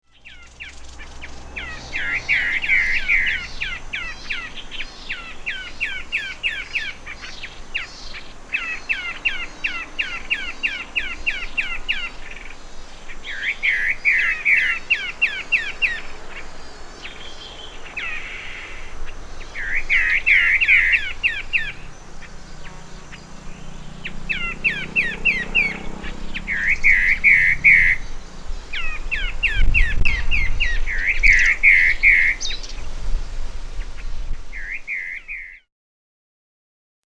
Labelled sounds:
Spot-breasted Parrotbill (Paradoxornis guttaticollis)
- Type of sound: song
- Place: Sapa, Vietnam
- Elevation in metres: 1800